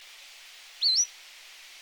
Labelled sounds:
Pacific-slope Flycatcher (Empidonax difficilis)
- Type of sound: position note (sibley)
- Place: Canyon, Kananaskis Lakes, Alberta, Canada
- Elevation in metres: 1680
- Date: 2007-06-24 08:51